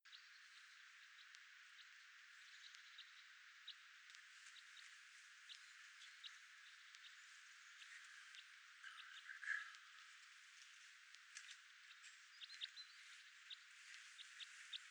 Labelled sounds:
Red Crossbill (Loxia curvirostra)
- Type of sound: flight call
- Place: Rhenen, Rhenen, Utrecht, Netherlands
- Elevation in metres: 60
- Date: 2019-11-02 08:03
- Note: Type N11 highpass@1500, lowpass@7500